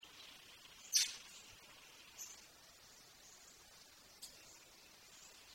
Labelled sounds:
Black-headed Saltator (Saltator atriceps)
- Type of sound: call
- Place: Gamboa, Colon province, Panama
- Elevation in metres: 50
- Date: 2011-06-01 14:10